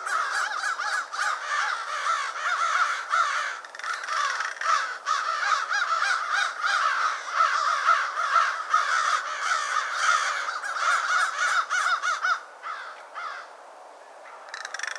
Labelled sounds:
American Crow (Corvus brachyrhynchos)
- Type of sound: call